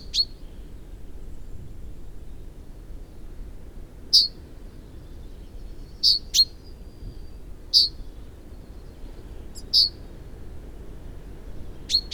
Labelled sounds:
Yellowhammer (Emberiza citrinella)
- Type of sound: call